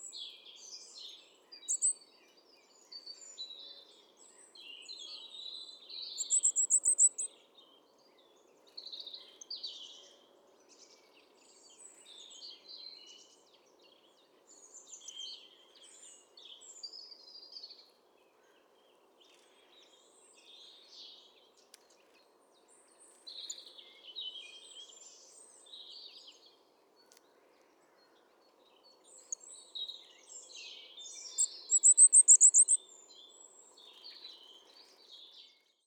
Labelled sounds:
Common Firecrest (Regulus ignicapilla)
- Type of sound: call